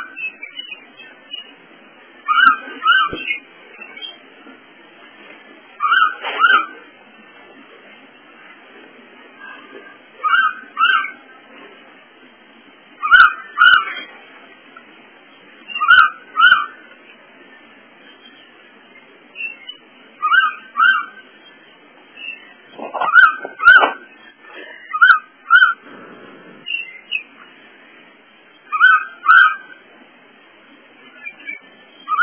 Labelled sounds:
Mangrove Pitta (Pitta megarhyncha)
- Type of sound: song